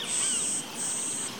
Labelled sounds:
Yellow-browed Sparrow (Ammodramus aurifrons)
- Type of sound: song
- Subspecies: apurensis
- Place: Nunchía, Casanare, Colombia
- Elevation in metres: 260
- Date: 2012-02-21 06:35